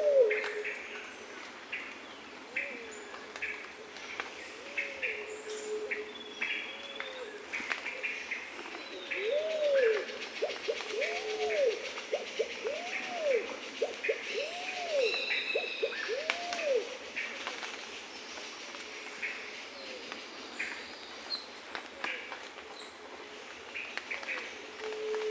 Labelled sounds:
Pale-vented Pigeon (Patagioenas cayennensis)